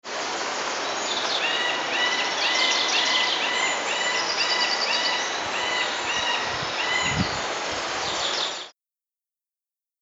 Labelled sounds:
Middle Spotted Woodpecker (Dendrocopos medius)
- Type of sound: call
- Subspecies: anatoliae
- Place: Turkey Belgrad Ormanı, İstanbul, Turkey
- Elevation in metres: 200
- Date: 2009-04-03